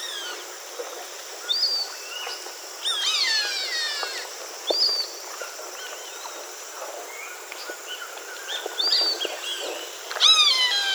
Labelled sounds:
Slender-billed Kite (Helicolestes hamatus)
- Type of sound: call